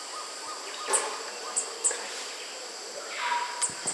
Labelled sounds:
Short-billed Honeycreeper (Cyanerpes nitidus)
- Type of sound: call
- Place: Reserva Natural Palmarí, Rio Javarí, AM, Brazil
- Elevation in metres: 80
- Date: 2020-10-03 10:00